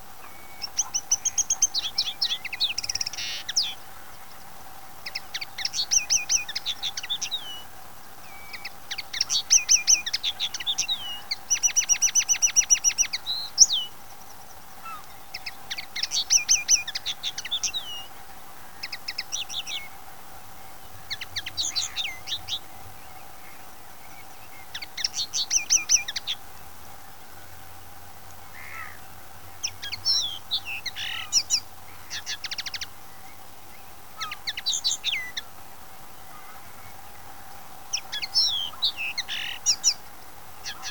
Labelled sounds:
Common Linnet (Linaria cannabina)
- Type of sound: song